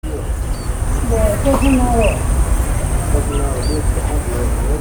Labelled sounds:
Blue-tailed Bee-eater (Merops philippinus)
- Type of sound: flight call
- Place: Bardez (near Calangute), North Goa, Goa, India
- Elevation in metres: 10
- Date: 2014-11-15 17:00